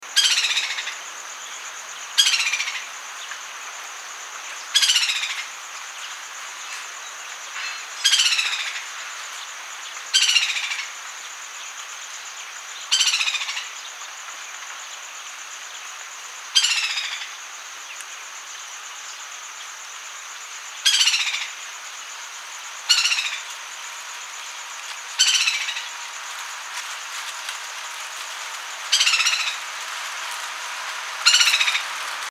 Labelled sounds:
White-naped Woodpecker (Chrysocolaptes festivus)
- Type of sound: call
- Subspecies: festivus
- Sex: female
- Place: Melghat Tiger Reserve, Maharashtra, India
- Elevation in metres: 650
- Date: 2016-01-29 14:45
- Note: Sme bird as XC409694, XC409695, XC409696